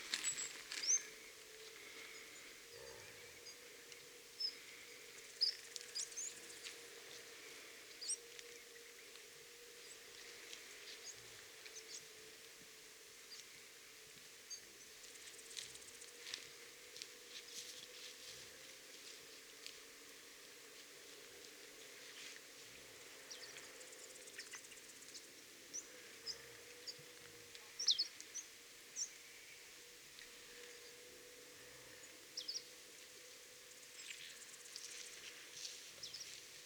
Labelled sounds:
Hume's Leaf Warbler (Phylloscopus humei)
- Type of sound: call
- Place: Tosontsengel, Zavkhan, Mongolia
- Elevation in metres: 2100
- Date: 2022-09-07 14:00